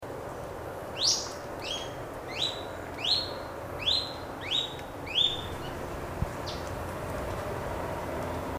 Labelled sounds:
Olivaceous Woodcreeper (Sittasomus griseicapillus)
- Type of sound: call
- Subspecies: sylviellus
- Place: Mocona NP, Argentina
- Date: 2011-01-09